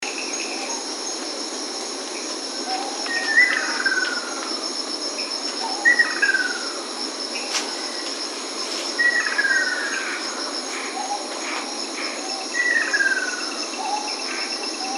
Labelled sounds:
Ruddy Kingfisher (Halcyon coromanda)
- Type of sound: song
- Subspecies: bangsi
- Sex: male
- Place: Ishigaki, Okinawa Prefecture, Japan
- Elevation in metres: 90
- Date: 2013-06-12 05:12